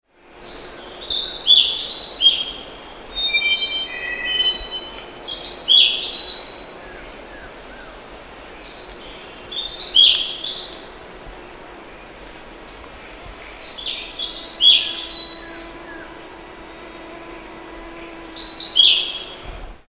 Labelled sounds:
Black-headed Nightingale-Thrush (Catharus mexicanus)
- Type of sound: song
- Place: Cusuco National Park, Honduras
- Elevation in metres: 1600
- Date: 2016-06-06 08:00